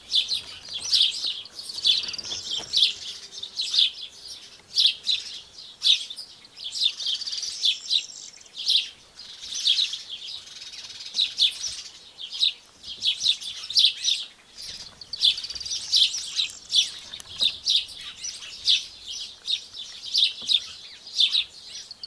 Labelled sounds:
House Sparrow (Passer domesticus)